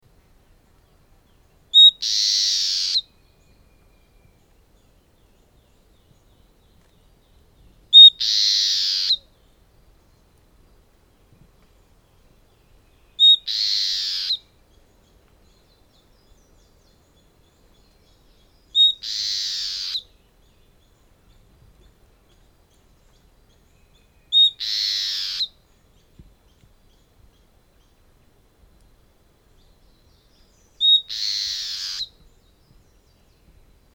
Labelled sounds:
Ochre-rumped Antbird (Drymophila ochropyga)
- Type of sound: song
- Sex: male
- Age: adult
- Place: Iguaí, Bahia, Brazil
- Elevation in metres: 1000
- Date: 2023-07-15 07:10